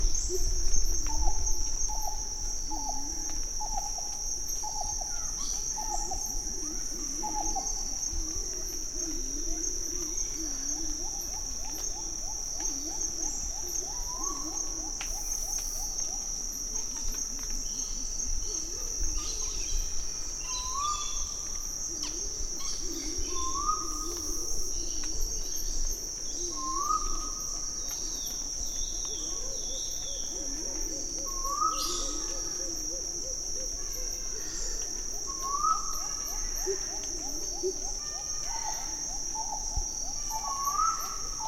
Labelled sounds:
Lesser Coucal (Centropus bengalensis)
- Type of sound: song
- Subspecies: medius
- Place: Masihulan, Seram, Maluku, Indonesia
- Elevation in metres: 120
- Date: 2013-02-13 06:30
- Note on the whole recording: Singing from cover of undergrowth in open country with a few tall trees